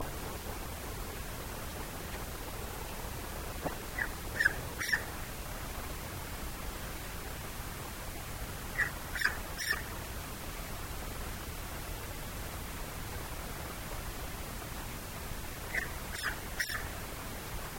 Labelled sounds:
Tawny Antpitta (Grallaria quitensis)
- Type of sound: song
- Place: Termas de Papallacta, Napo, Ecuador
- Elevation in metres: 4000
- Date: 2012-02-27